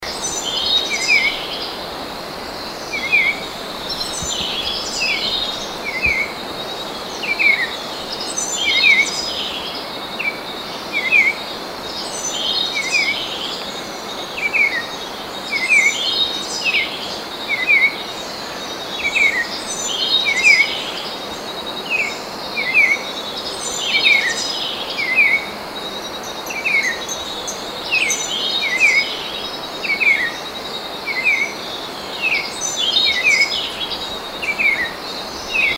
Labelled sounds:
Clay-colored Thrush (Turdus grayi)
- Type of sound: song
- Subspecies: casius
- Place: Sevegre Lodge, San Gerardo de Dota, Costa Rica
- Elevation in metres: 1700
- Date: 2012-06-30